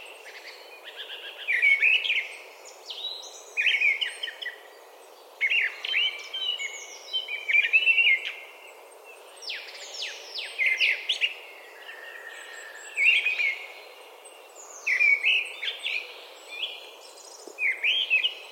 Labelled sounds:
Mistle Thrush (Turdus viscivorus)
- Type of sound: song